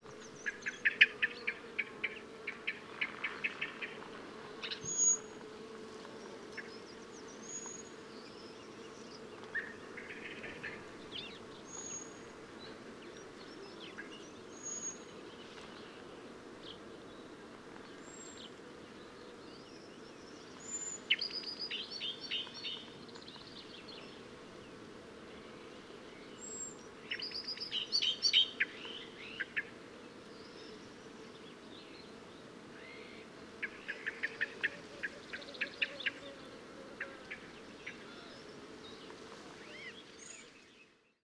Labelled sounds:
Common Blackbird (Turdus merula)
- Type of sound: call
- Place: PN de Monfrague, Extremadura, Spain
- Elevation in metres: 280
- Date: 2013-04-06 12:58
- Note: anxiety call